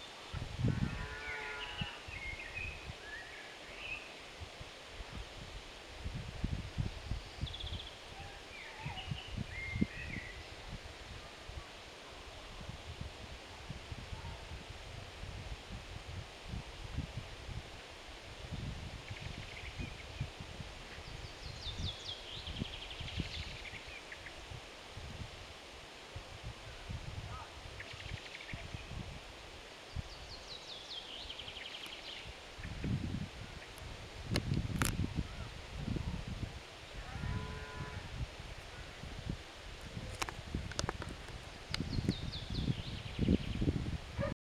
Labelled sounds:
Common Blackbird (Turdus merula)
- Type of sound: song